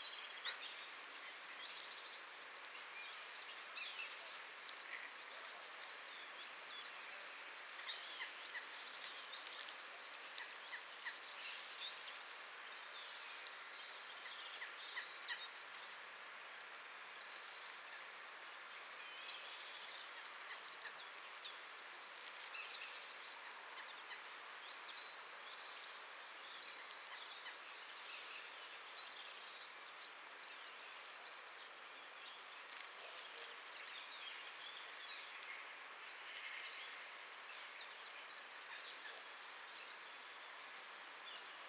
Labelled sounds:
Common Chiffchaff (Phylloscopus collybita)